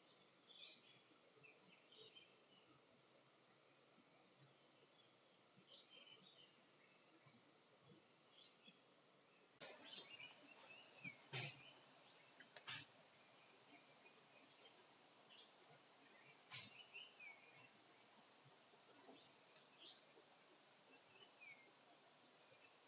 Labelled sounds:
Red-whiskered Bulbul (Pycnonotus jocosus)